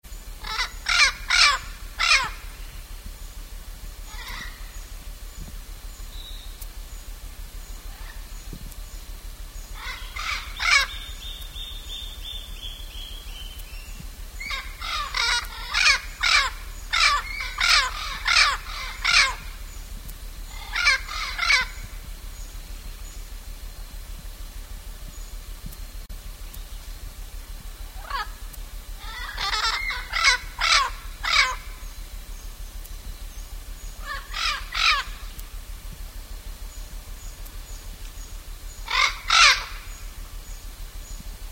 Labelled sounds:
Turquoise-fronted Amazon (Amazona aestiva)
- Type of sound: call
- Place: Río Itacua, Santa Cruz, Bolivia
- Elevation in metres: 850
- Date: 1998-07-26 08:02
- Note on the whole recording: Two birds in canopy